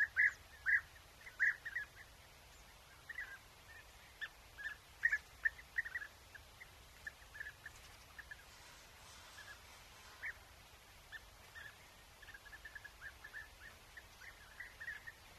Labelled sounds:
European Bee-eater (Merops apiaster)